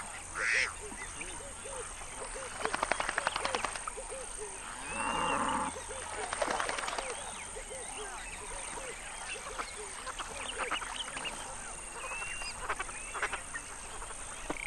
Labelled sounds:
Yellow-billed Duck (Anas undulata)
- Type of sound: call